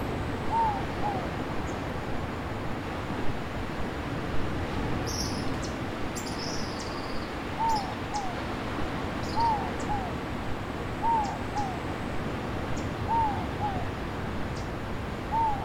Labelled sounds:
Inca Dove (Columbina inca)
- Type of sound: song